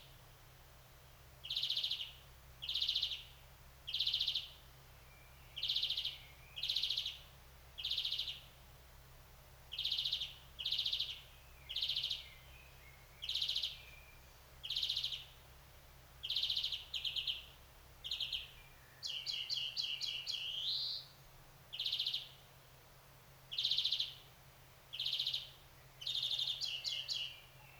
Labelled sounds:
European Greenfinch (Chloris chloris)
- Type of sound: song